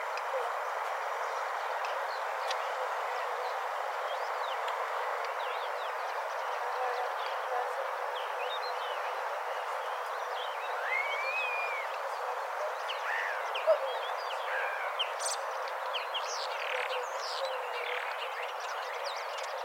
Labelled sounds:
Spotless Starling (Sturnus unicolor)
- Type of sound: song